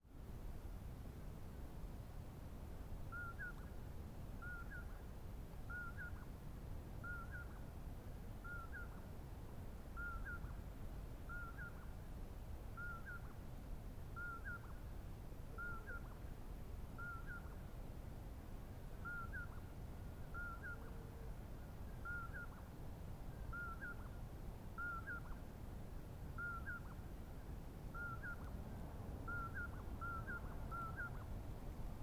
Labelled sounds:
Common Poorwill (Phalaenoptilus nuttallii)
- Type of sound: song
- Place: Texas (near Fort Davis), Jeff Davis County, Texas, United States
- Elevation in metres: 2200
- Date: 2017-04-15 18:00
- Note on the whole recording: Recorded in the evening in the Davis Mountains in West Texas. April 2017. Please help me identify the bird! Thanks, Tom